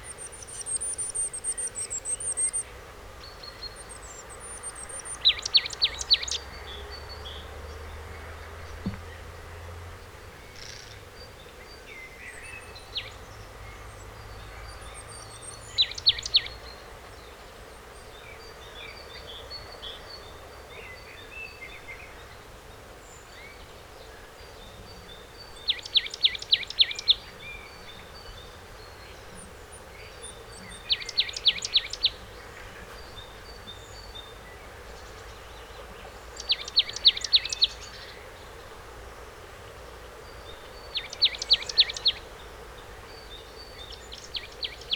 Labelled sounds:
Marsh Tit (Poecile palustris)
- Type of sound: song